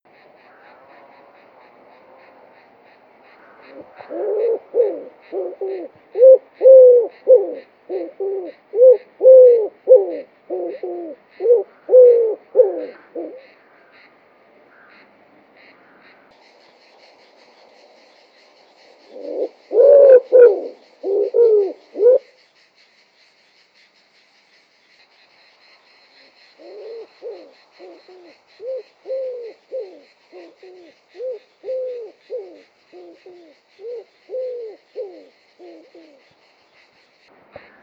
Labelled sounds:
Common Wood Pigeon (Columba palumbus)
- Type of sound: song
- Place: Hyères, Var, Provence-Alpes-Côte d'Azur, France
- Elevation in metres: 60
- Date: 2017-06-20 07:00